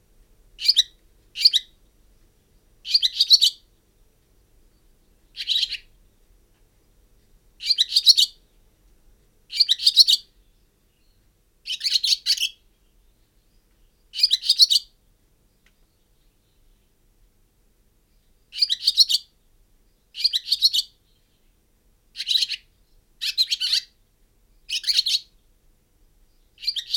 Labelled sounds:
Barn Swallow (Hirundo rustica)
- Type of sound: call